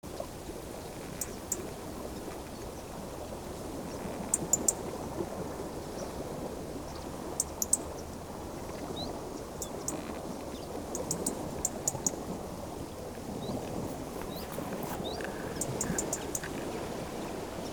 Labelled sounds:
European Robin (Erithacus rubecula)
- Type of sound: call
- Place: Cheboksary, gorod Cheboksary, Chuvashia, Russian Federation
- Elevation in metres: 90
- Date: 2013-09-07 10:30